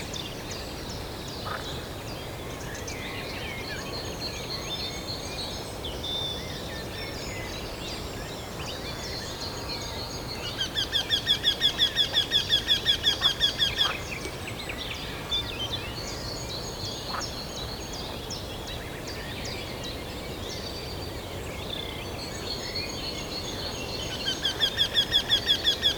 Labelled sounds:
Eurasian Wryneck (Jynx torquilla)
- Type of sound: song